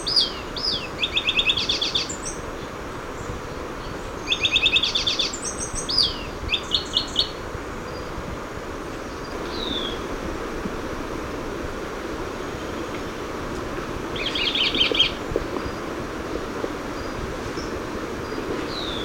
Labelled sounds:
Orange-bellied Euphonia (Euphonia xanthogaster)
- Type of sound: song